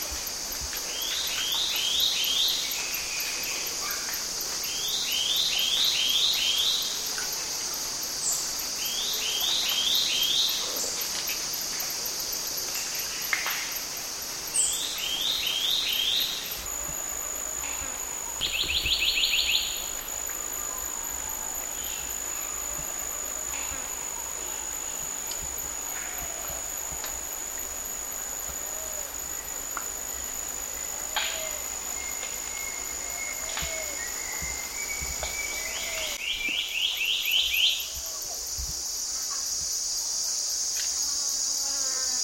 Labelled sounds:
Moluccan Flycatcher (Myiagra galeata)
- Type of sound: call, song
- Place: Weda, Central Halmahera, North Maluku, Indonesia
- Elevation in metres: 200
- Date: 2013-09-14 13:00